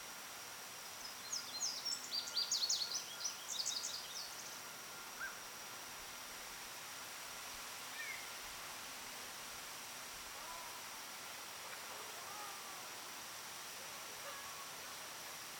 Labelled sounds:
Yellow-breasted Chat (Icteria virens)
- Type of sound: song